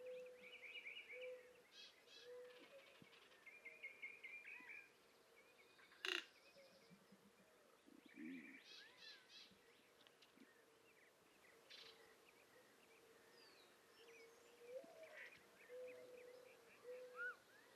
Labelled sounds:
Greater Roadrunner (Geococcyx californianus)
- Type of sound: bill rattle